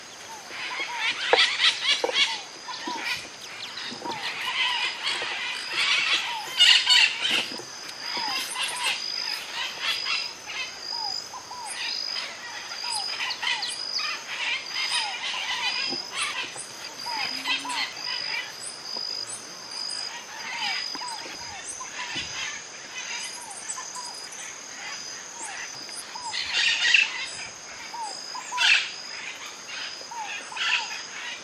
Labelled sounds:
White-eyed Parakeet (Psittacara leucophthalmus)
- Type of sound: call, song
- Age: adult
- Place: Monte Alegre Rio Paranã-Comunidade Sucuri-Bocão, Brazil
- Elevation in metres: 340
- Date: 2023-03-24 7:53
- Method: in the hand